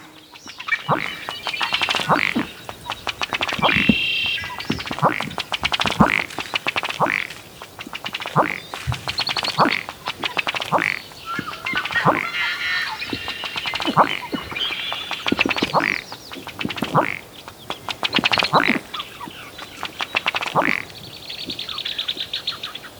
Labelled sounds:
Ruddy Duck (Oxyura jamaicensis)
- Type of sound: Display Call, call
- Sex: male
- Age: adult
- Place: Fields Lake, Okanogan County, Washington, United States
- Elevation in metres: 1200
- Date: 2021-05-15 19:12
- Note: Male's in small flock of 6 birds making the call that goes along with their head bobbing display